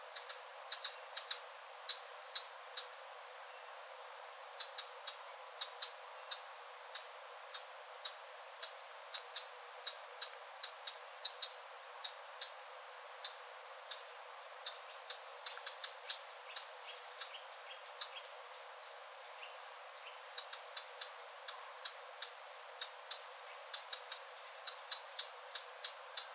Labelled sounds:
Eurasian Blackcap (Sylvia atricapilla)
- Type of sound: alarm call
- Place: Bobingen / Schwettinger -in Bayern, Germany
- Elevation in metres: 516
- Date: 2018-09-06